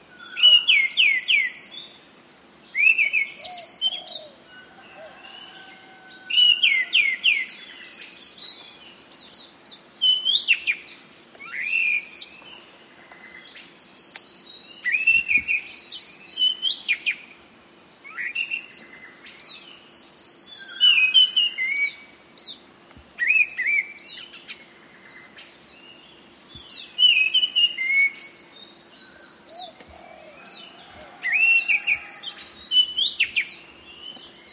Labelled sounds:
Orange-sided Thrush (Geokichla peronii)